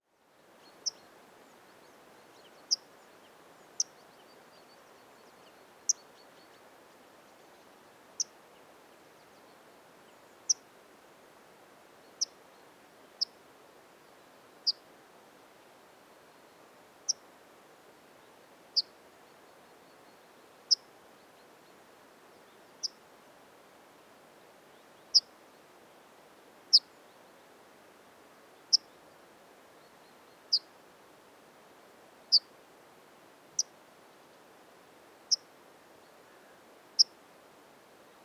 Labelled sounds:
Yellowhammer (Emberiza citrinella)
- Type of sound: call
- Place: Sääre, Saaremaa Parish, Saare maakond, Estonia
- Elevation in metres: 0
- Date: 2023-10-24 10:30